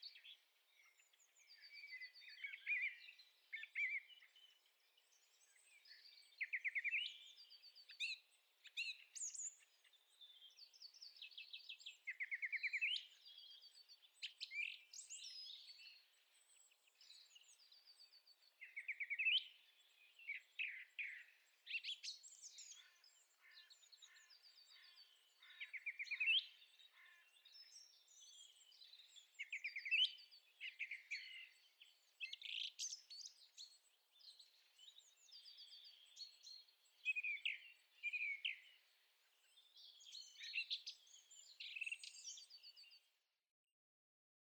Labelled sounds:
Mistle Thrush (Turdus viscivorus)
- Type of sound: song